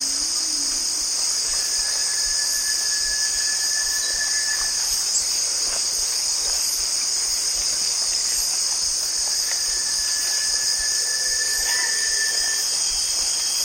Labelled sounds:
Shining Flycatcher (Myiagra alecto)
- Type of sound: song
- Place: Weda, Central Halmahera, North Maluku, Indonesia
- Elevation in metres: 80
- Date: 2014-09-22 09:30